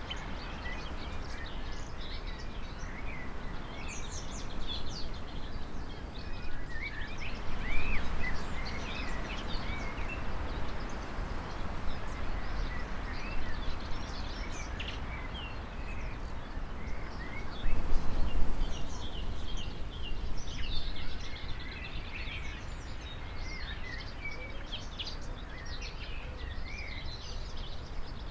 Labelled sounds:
Common Blackbird (Turdus merula)